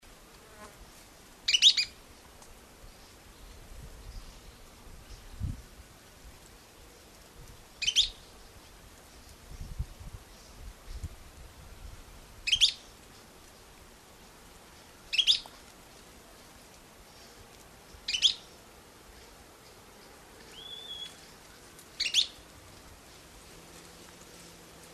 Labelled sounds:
Tawny-crowned Pygmy Tyrant (Euscarthmus meloryphus)
- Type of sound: song
- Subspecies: fulviceps
- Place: Parque Nacional Machalilla, Manabí, Ecuador
- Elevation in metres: 60
- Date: 2012-07-25 07:00